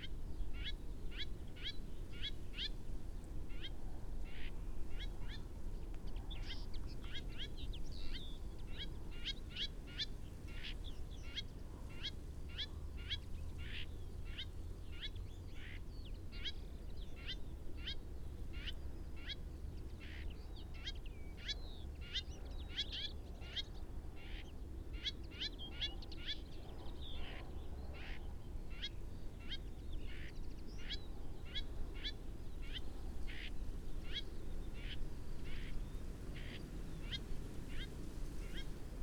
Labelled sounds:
Common Whitethroat (Curruca communis)
- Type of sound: call